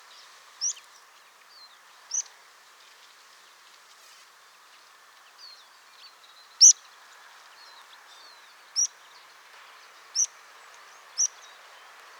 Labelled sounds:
Water Pipit (Anthus spinoletta)
- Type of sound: flight call, various call
- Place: Biscarrosse, Landes, Nouvelle-Aquitaine, France
- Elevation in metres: 20
- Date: 2019-10-27 08:00